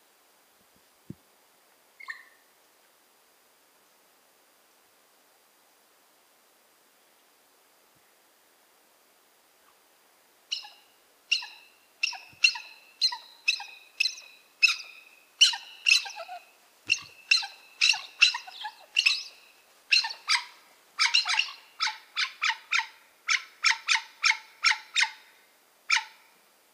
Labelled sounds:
Black-throated Magpie-Jay (Calocitta colliei)
- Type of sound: call